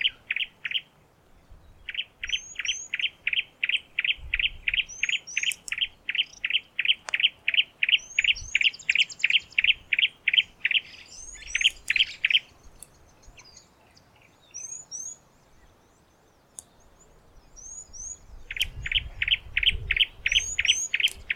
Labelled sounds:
Yellow-breasted Apalis (Apalis flavida)
- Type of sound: song